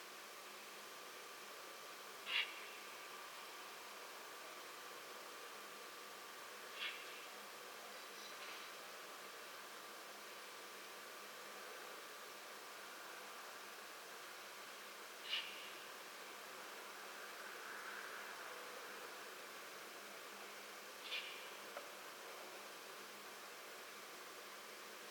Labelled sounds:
Purple Heron (Ardea purpurea)
- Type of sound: nocturnal flight call